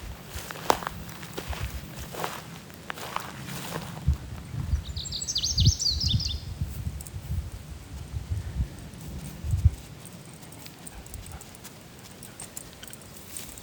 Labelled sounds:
Lazuli Bunting (Passerina amoena)
- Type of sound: song